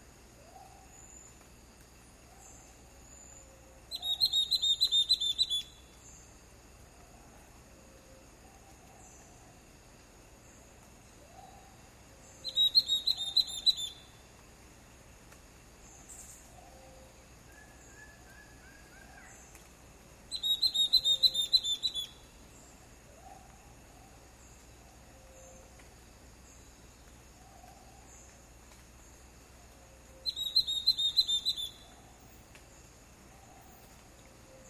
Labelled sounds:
Ferruginous-backed Antbird (Myrmoderus ferrugineus)
- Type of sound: song